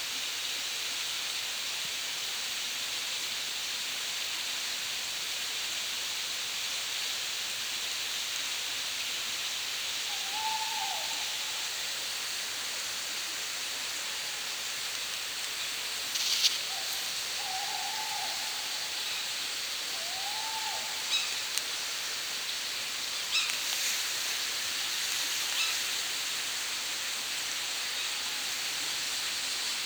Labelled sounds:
Tawny Owl (Strix aluco)
- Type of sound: song